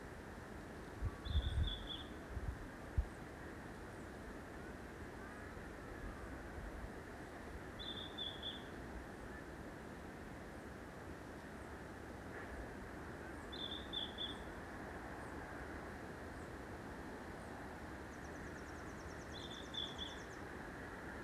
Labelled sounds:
Himalayan Bluetail (Tarsiger rufilatus)
- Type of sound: song
- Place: Balang Shan, Wolong, Sichuan, China
- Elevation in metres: 3600
- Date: 2022-06-16 12:32